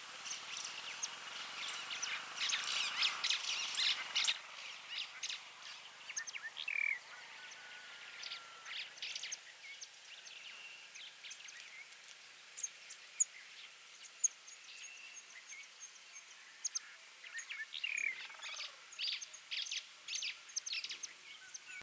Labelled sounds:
Mouse-colored Penduline Tit (Anthoscopus musculus)